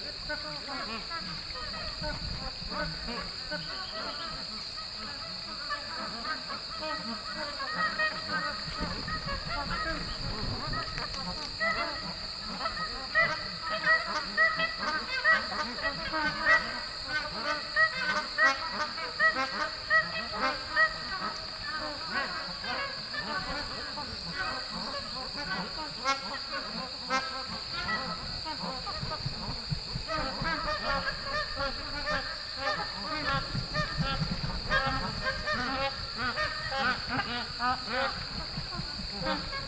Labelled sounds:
Magpie Goose (Anseranas semipalmata)
- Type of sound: call